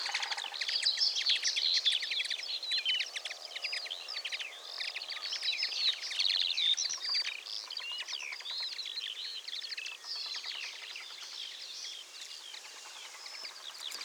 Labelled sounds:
Common Linnet (Linaria cannabina)
- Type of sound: flight call
- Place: Davron, Yvelines, Île-de-France, France
- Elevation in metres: 110
- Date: 2020-04-25 07:00